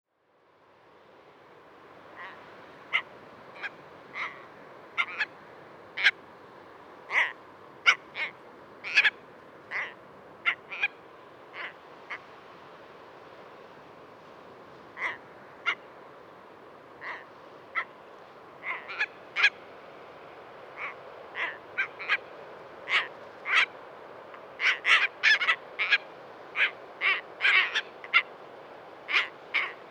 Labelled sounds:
Red-tailed Tropicbird (Phaethon rubricauda)
- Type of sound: call
- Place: Nosy Ve, Madagascar
- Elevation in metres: 0
- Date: 2015-11-06 11:16